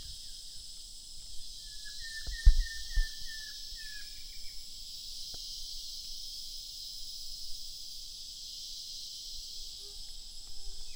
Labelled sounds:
Streak-chested Antpitta (Hylopezus perspicillatus)
- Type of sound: song
- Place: Sendero El Valle - Utria (first part), Colombia
- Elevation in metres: 30
- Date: 2017-03-29 08:20